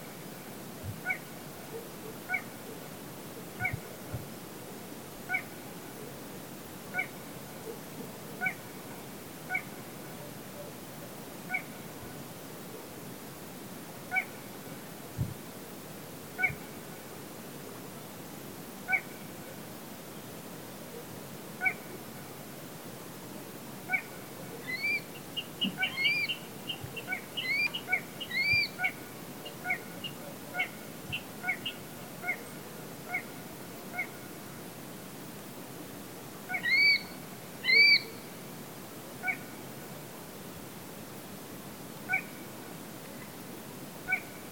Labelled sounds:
Little Crake (Zapornia parva)
- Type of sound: song
- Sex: male
- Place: Gmina Maszewo (near Dobrosławiec), Powiat goleniowski, Zachodniopomorskie, Poland
- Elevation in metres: 50
- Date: 2021-05-02 23:30